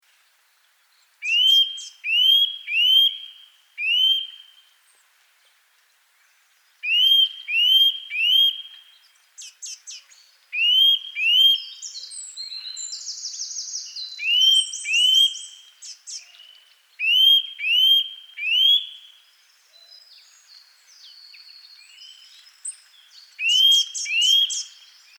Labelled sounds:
Eurasian Nuthatch (Sitta europaea)
- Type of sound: song
- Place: Zoniënwoud, Watermaal-Bosvoorde, Belgium
- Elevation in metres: 110
- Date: 2017-03-11